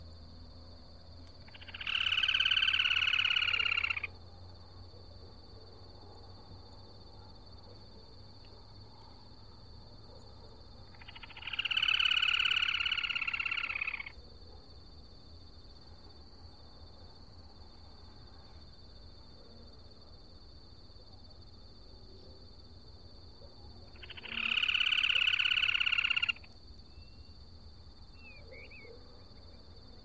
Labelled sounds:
Red-and-white Crake (Laterallus leucopyrrhus)
- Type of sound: song
- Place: Botucatu, São Paulo, Brazil
- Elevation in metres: 850
- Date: 2019-06-16 09:00